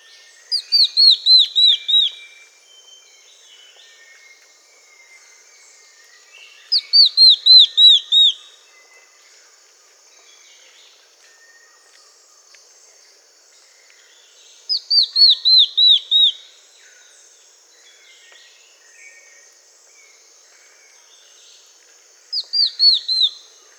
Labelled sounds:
Short-billed Leaftosser (Sclerurus rufigularis)
- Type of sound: song